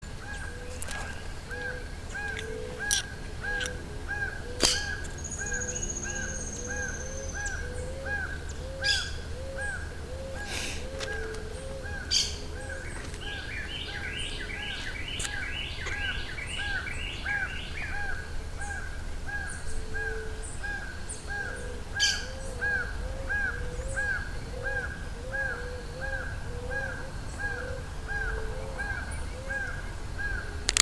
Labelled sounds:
Laughing Falcon (Herpetotheres cachinnans)
- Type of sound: song
- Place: Iporá, State of Goiás, Brazil
- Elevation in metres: 600
- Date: 2023-08-19 08:24